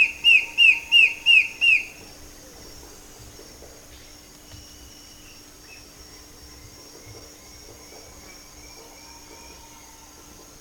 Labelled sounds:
Black-headed Antbird (Percnostola rufifrons)